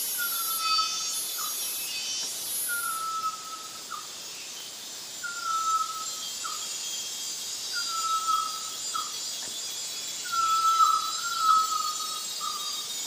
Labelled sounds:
Pavonine Quetzal (Pharomachrus pavoninus)
- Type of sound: song
- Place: Sinop, Chácaras Dissol, Mato Grosso, Brazil
- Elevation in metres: 380
- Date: 2022-09-20 12:04